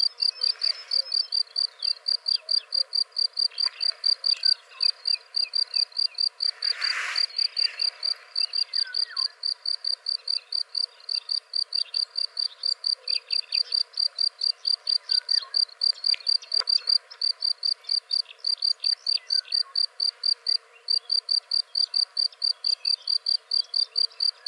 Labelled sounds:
Field Cricket (Gryllus campestris)
- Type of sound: song